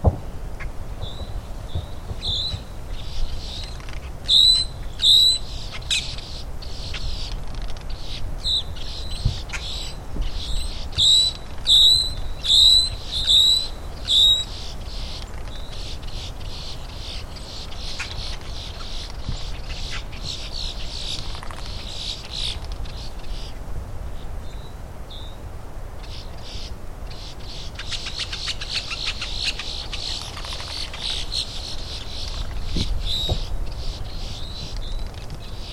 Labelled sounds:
Boat-tailed Grackle (Quiscalus major)